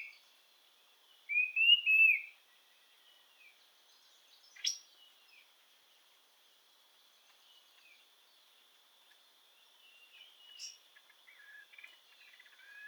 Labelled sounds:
Puff-throated Babbler (Pellorneum ruficeps)
- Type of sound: song